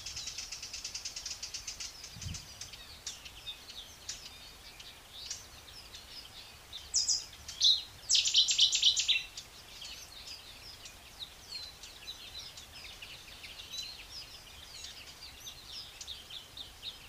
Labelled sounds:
Great Tit (Parus major)
- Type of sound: call